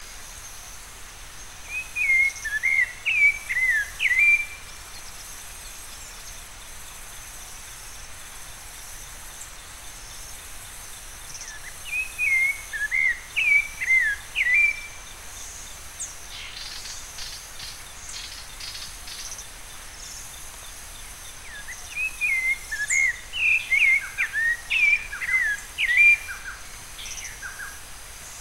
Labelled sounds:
Rufous-bellied Thrush (Turdus rufiventris)
- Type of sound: song
- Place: Boa Nova humid area, Bahia, Brazil
- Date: 2004-02-05 17:30
- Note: ID certainty 100%. (Archiv. tape 308 side A track 38 seq. A)